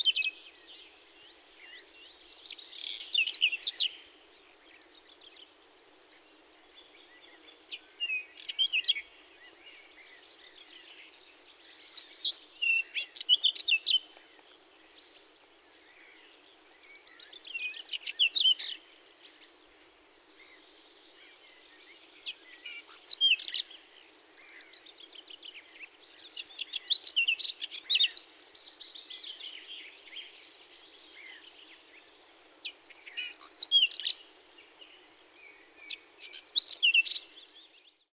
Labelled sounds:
Whinchat (Saxicola rubetra)
- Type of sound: song